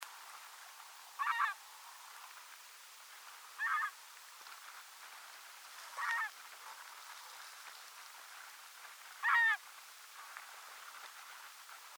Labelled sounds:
Tundra Bean Goose (Anser serrirostris)
- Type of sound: flight call
- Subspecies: rossicus
- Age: adult
- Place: Mietków, Województwo dolnośląskie, Poland
- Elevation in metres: 170
- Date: 2019-12-29 14:00